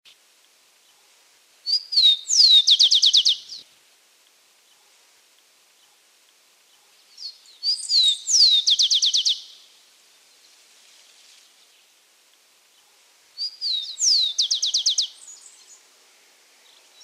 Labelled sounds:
Rufous-collared Sparrow (Zonotrichia capensis)
- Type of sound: song
- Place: La Palizada, Florida, Santa Cruz, Bolivia
- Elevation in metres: 1680
- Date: 2021-02-20 14:51
- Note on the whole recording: DCB 823-14a